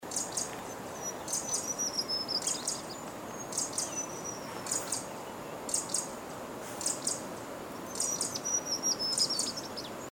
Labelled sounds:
Bluish Flowerpiercer (Diglossa caerulescens)
- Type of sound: song
- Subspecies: saturata
- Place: Planada de las Diglossas, Colombia
- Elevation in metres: 2000
- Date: 2021-01-18 13:00